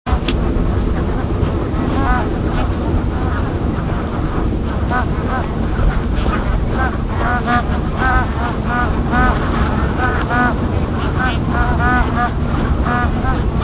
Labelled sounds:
Bar-headed Goose (Anser indicus)
- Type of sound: call
- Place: Harike, Punjab, India
- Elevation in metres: 200
- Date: 2012-12-21 01:30